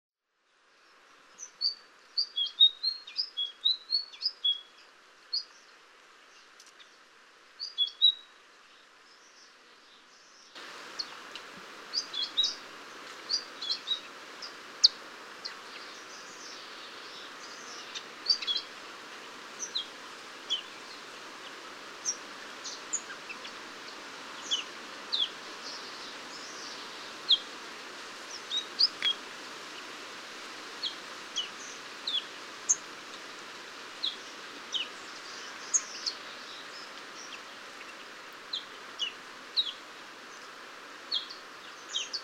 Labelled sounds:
Anchieta's Sunbird (Anthreptes anchietae)
- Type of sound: song
- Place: Mutinondo Wilderness area, Northern Province, Zambia
- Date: 2016-09-14 16:00
- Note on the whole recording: Day-time song